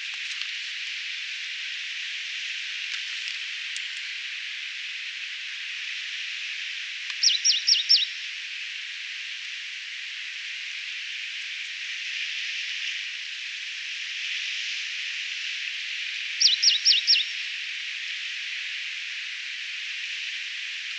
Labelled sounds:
Dusky Warbler (Phylloscopus fuscatus)
- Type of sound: song